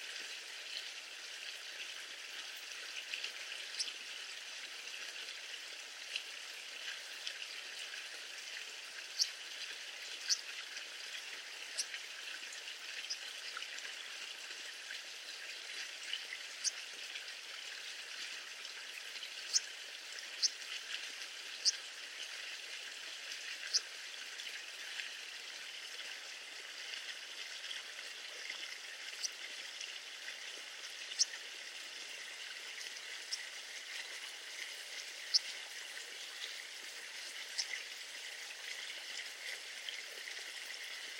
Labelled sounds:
White-throated Dipper (Cinclus cinclus)
- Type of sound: call